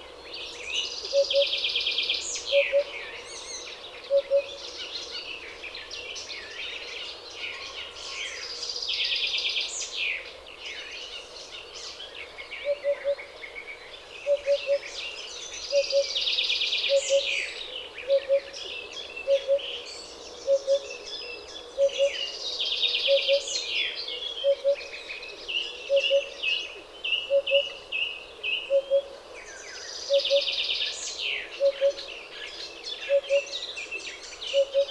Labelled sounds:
Eurasian Hoopoe (Upupa epops)
- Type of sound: song